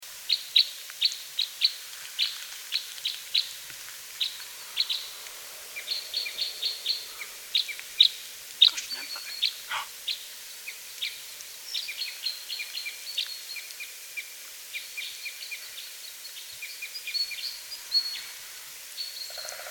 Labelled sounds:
Red Crossbill (Loxia curvirostra)
- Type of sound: call, flight call, song
- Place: Hamra Nationalpark, Sweden
- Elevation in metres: 420
- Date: 2021-03-31 06:26